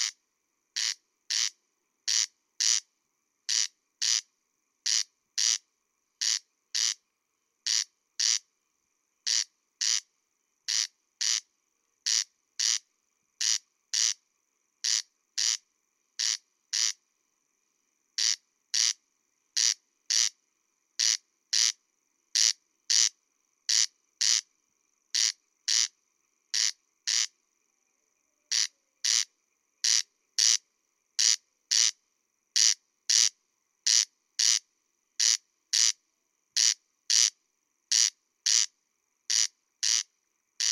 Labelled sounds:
Corn Crake (Crex crex)
- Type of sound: song